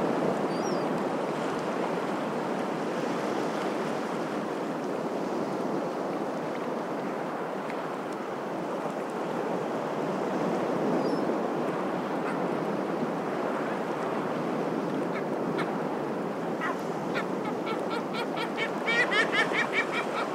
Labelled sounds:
Heermann's Gull (Larus heermanni)
- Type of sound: call